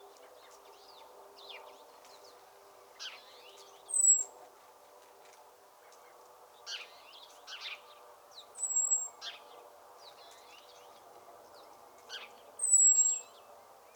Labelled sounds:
Common Blackbird (Turdus merula)
- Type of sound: alarm call, call
- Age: adult
- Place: Straumsbukta SNI, Norway
- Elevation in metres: 10
- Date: 2021-04-25 19:00